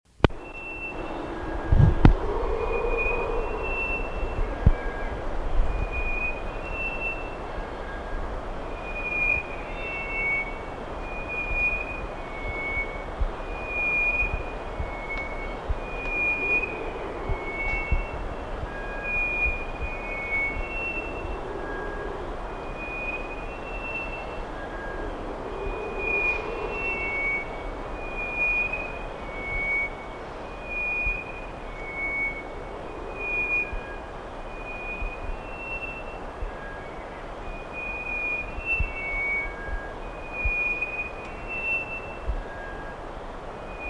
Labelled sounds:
Chestnut-breasted Wren (Cyphorhinus thoracicus)
- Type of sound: song
- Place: SFF Otún Quimbaya, vereda La Suiza, Colombia
- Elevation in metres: 1950
- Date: 2001-07-07